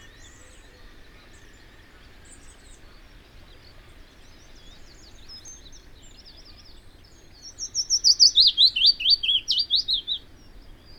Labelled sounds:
Willow Warbler (Phylloscopus trochilus)
- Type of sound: song